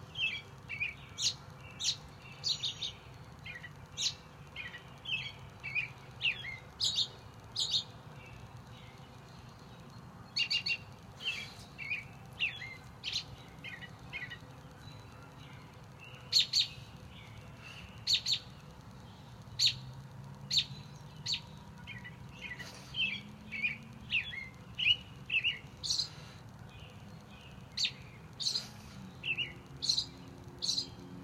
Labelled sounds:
American Robin (Turdus migratorius)